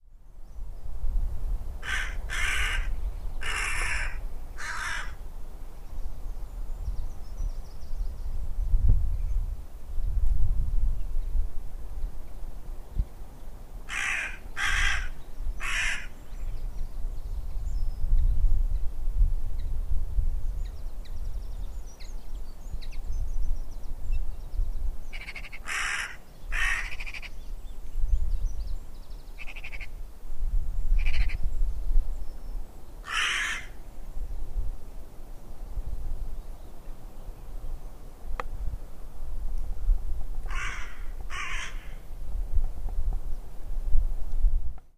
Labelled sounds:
Hooded Crow (Corvus cornix)
- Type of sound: call
- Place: Rosguill peninsula, County Donegal, Donegal, Ireland
- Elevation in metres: 20
- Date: 2014-08-09 06:30